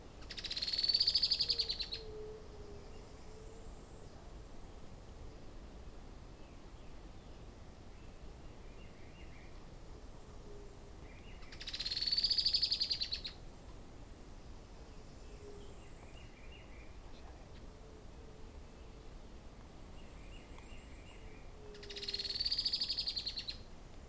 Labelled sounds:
Greenish Tyrannulet (Phyllomyias virescens)
- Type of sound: song
- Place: Paso Centurión - Cerro Largo, Uruguay
- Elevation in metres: 0
- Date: 2017-10-04 12:30